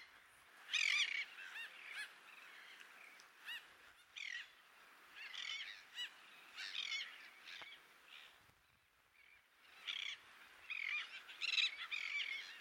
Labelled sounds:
West African Crested Tern (Thalasseus albididorsalis)
- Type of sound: call